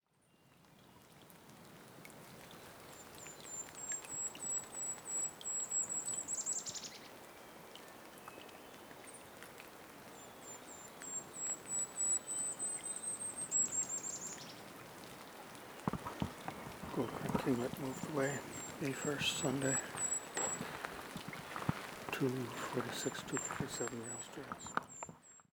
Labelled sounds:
Golden-crowned Kinglet (Regulus satrapa)
- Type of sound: song
- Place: R2T 246 - 247 Km, New Acadia, Prince Edward Island, Canada
- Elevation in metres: 60
- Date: 2022-05-01 05:49